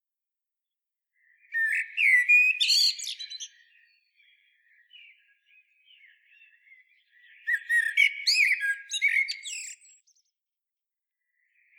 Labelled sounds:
Common Blackbird (Turdus merula)
- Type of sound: song
- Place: Essen-Werden, Ruhrgebiet, Nordrhein-Westfalen, Germany
- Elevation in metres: 90
- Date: 2017-03-25 05:23